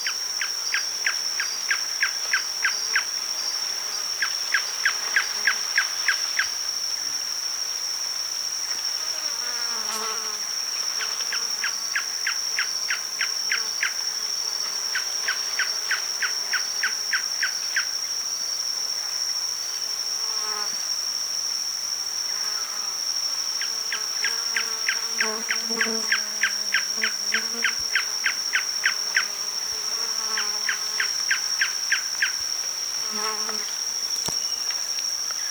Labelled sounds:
Southern White-fringed Antwren (Formicivora grisea)